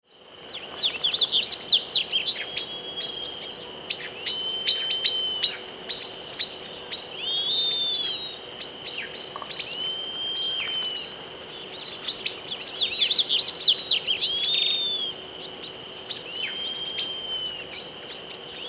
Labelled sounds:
Yellow-bellied Seedeater (Sporophila nigricollis)
- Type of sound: song
- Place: Saint-Georges, piste de Saut Maripa, French Guiana
- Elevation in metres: 30
- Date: 2011-05-27